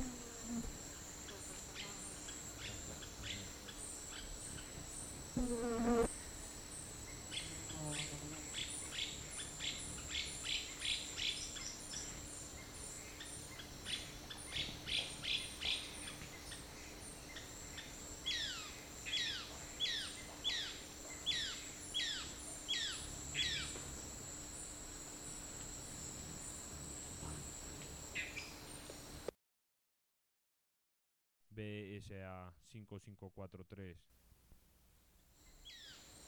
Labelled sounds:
Ochre-bellied Flycatcher (Mionectes oleagineus)